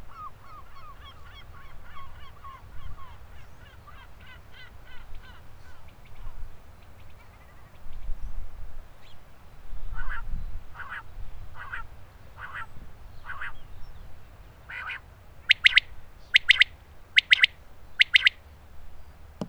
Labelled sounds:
Common Quail (Coturnix coturnix)
- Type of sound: song